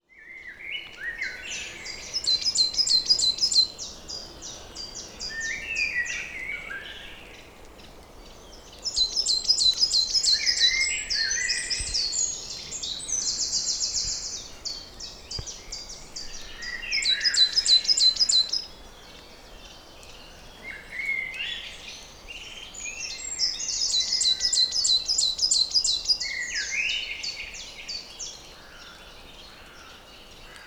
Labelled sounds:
Coal Tit (Periparus ater)
- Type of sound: song
- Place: Northaw, Herts, United Kingdom
- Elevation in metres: 120
- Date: 2023-05-19 07:06